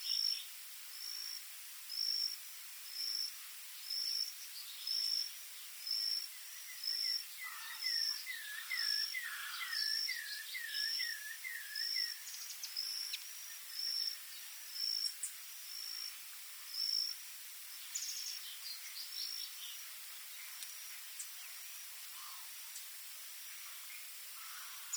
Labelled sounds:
White-crested Tyrannulet (Serpophaga subcristata)
- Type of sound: call